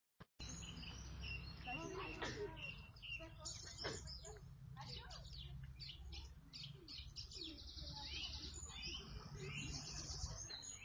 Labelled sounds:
Song Thrush (Turdus philomelos)
- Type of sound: song
- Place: Landerneau, Finistère, Bretagne, France
- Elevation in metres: 10
- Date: 2017-03-30 07:30